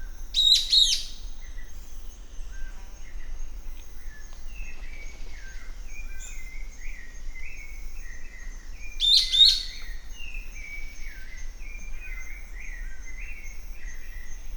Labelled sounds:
Black-billed Scythebill (Campylorhamphus falcularius)